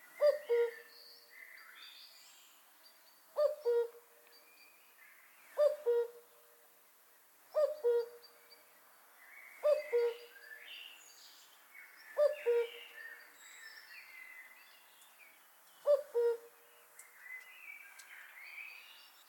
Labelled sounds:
Common Cuckoo (Cuculus canorus)
- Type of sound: song